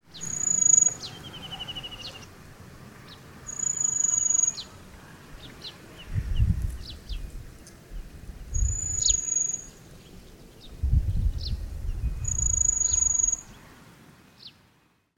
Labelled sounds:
Indochinese Bush Lark (Mirafra erythrocephala)
- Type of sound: call
- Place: Mui Ne, Binh Thuan province, Vietnam
- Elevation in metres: 20
- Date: 2013-02-25 07:00